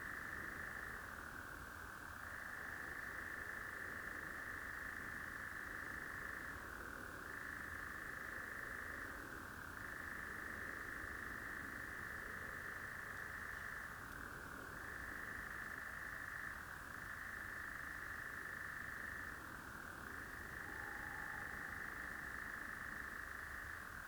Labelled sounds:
European Nightjar (Caprimulgus europaeus)